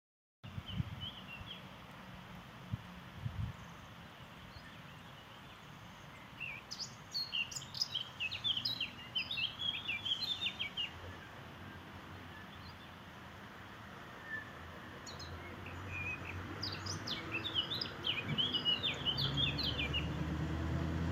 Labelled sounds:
Eurasian Blackcap (Sylvia atricapilla)
- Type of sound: song
- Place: Castel Focognano (near Rassina), Provincia di Arezzo, Toscana, Italy
- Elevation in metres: 300
- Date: 2020-05-26 16:00